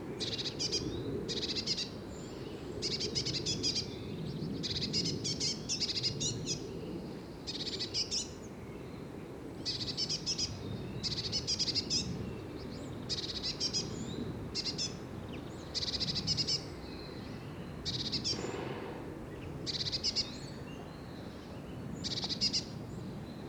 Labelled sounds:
Great Tit (Parus major)
- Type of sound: call, chatter
- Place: Marly-le-Roi, Yvelines, Île-de-France, France
- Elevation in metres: 130
- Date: 2018-03-17 09:00